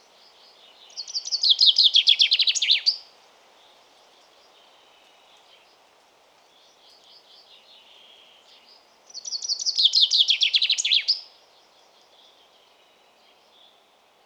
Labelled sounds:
Common Chaffinch (Fringilla coelebs)
- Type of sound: song